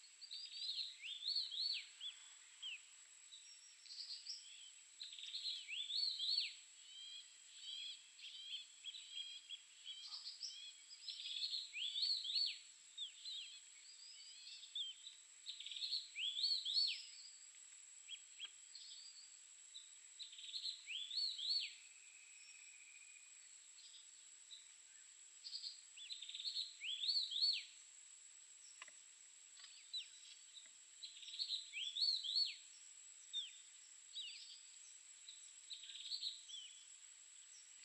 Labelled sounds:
Vinous-throated Parrotbill (Sinosuthora webbiana)
- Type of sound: call